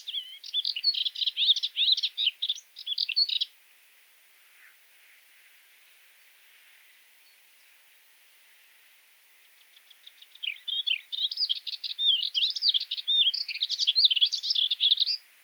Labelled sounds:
Melodious Warbler (Hippolais polyglotta)
- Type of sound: song